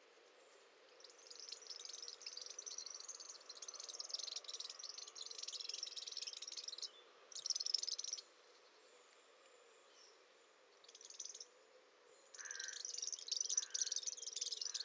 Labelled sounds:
Common Grasshopper Warbler (Locustella naevia)
- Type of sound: subsong